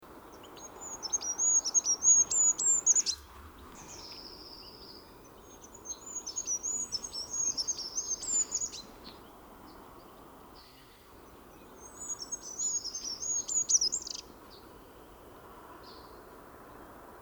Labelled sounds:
Goldcrest (Regulus regulus)
- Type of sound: song
- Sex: male
- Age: adult
- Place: Stange, Innlandet, Norway
- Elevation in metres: 150
- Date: 2021-03-02 06:57